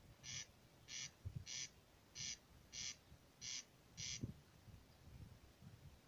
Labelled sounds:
Corn Crake (Crex crex)
- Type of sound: song
- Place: Houwerzijl, Mr. S. de Jongestraat (near Houwerzijl), De Marne, Groningen, Netherlands
- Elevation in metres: 0
- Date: 2017-07-22 10:00